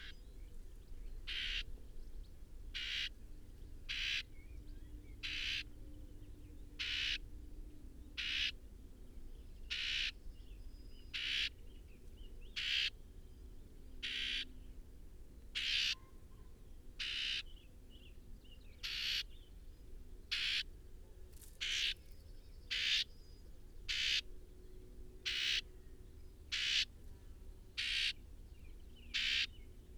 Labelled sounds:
Common Whitethroat (Curruca communis)
- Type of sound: call
- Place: Ryedale District (near Helperthorpe), North Yorkshire, England, United Kingdom
- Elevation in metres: 80
- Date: 2013-06-29 05:51